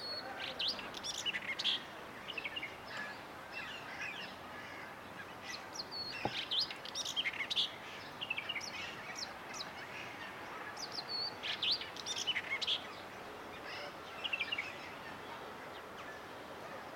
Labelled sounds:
Upcher's Warbler (Hippolais languida)
- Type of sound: song